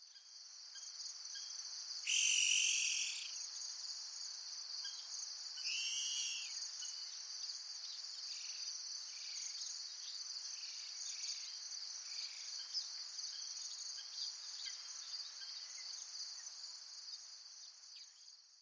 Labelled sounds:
Chestnut-bellied Starling (Lamprotornis pulcher)
- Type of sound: call
- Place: Pointe des Almadies, Dakar, Senegal
- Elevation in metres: 5
- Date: 2016-10-30 08:00
- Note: Single adult calling twice while perched, then heard in the distance after taking off